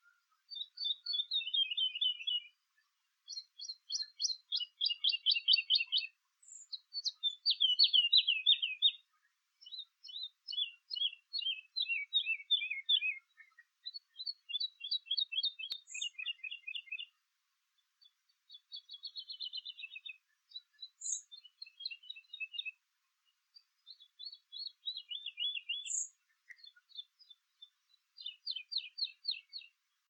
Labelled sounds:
Woodlark (Lullula arborea)
- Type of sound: song
- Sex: male
- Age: adult
- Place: Lapovci, Općina Trnava, Osječko-baranjska županija, Croatia
- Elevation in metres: 140
- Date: 2021-02-25 10:30
- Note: flight song, high pass filter, noise reduction